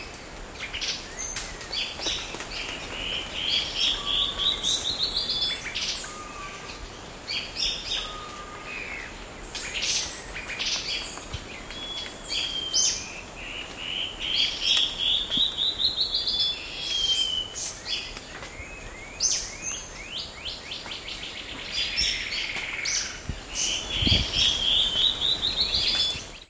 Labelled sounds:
Dusky-throated Antshrike (Thamnomanes ardesiacus)
- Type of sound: call, song
- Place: Rio Grande forest reserve, Bolívar, Venezuela
- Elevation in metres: 160
- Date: 2015-02-07 08:00